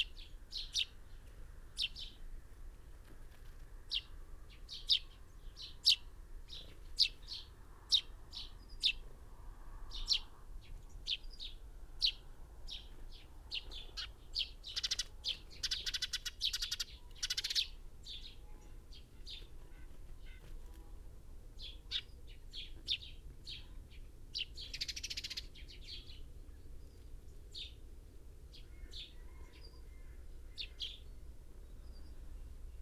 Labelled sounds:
Eurasian Tree Sparrow (Passer montanus)
- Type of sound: call